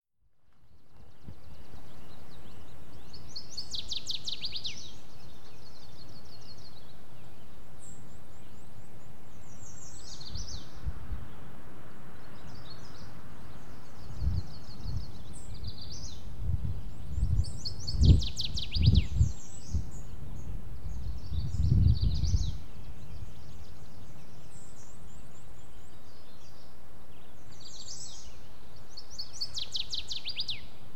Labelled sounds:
Northern Waterthrush (Parkesia noveboracensis)
- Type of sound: song
- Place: Afton Road, North Marsh, Canada
- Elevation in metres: 10
- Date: 2020-05-29 06:17